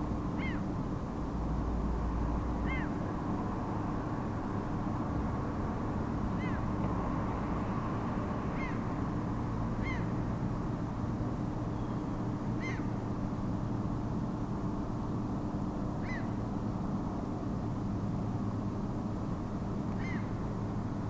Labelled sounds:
Common Gull (Larus canus)
- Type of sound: nocturnal flight call